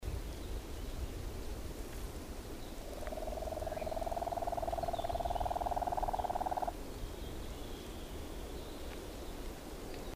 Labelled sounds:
European Nightjar (Caprimulgus europaeus)
- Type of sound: call, song
- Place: Knyszyn Forest (near Łukiany), Podlaskie Voivodeship, Poland
- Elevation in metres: 140
- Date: 2014-07-02 21:30